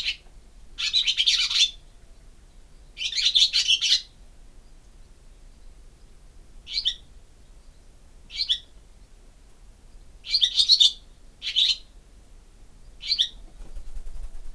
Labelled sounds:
Barn Swallow (Hirundo rustica)
- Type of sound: call